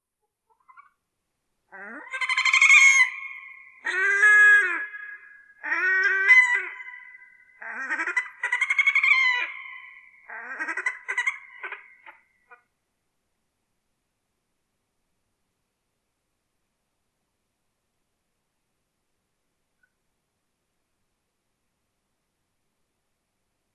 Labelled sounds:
Red-necked Grebe (Podiceps grisegena)
- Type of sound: call, song
- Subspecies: holbollii
- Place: Yukon, Unorganized (near Beaver Creek), Yukon, Yukon Territory, Canada
- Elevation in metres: 700
- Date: 2017-06-16 23:15
- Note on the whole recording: Best caterwauling after 2:20